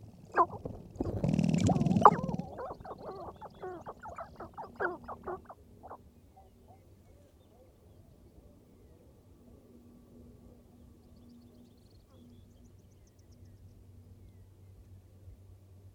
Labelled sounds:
Sharp-tailed Grouse (Tympanuchus phasianellus)
- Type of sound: song